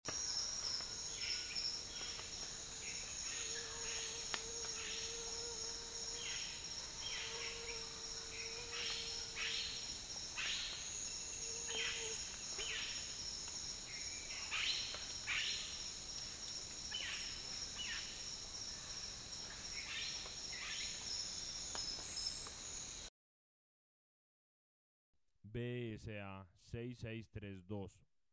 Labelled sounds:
Blue-headed Parrot (Pionus menstruus)
- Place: PNN Chiribiquete, cunaré- Amú, Colombia
- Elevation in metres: 350
- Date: 2001-01-02